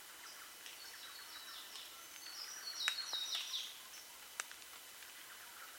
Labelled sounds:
Flavescent Warbler (Myiothlypis flaveola)
- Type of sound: song
- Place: Santo Antônio do Leverger, Mato Grosso, Brazil
- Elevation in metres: 150
- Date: 2012-07-19 06:30